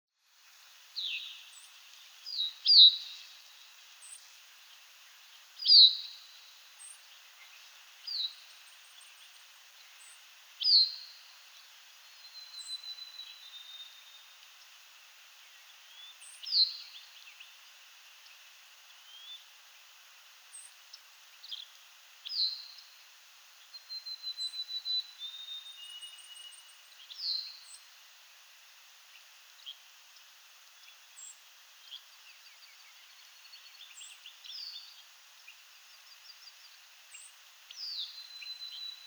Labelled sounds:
Bicknell's Thrush (Catharus bicknelli)
- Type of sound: call, song
- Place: Whiteface Mountain toll road, New York, United States
- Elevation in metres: 1500
- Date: 2012-05-27 09:42